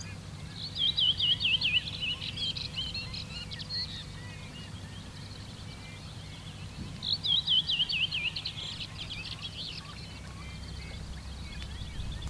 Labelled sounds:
Redwing (Turdus iliacus)
- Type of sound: song